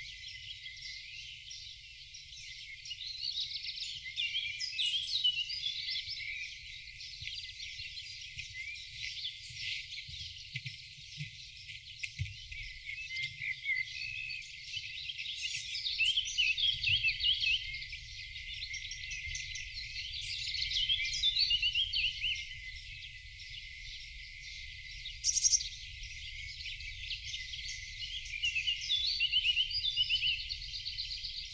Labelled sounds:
Eurasian Blackcap (Sylvia atricapilla)
- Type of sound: song